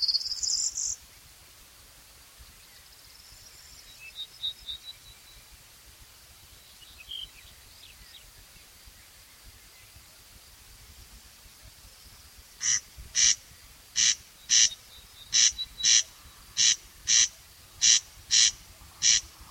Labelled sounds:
Corn Crake (Crex crex)
- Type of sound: song